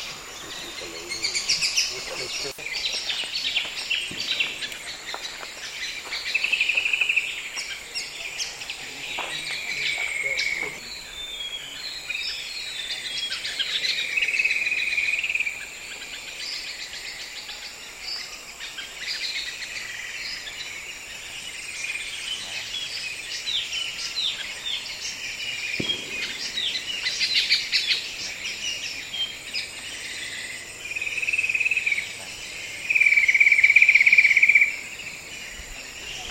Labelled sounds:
Scaly-breasted Honeyeater (Lichmera squamata)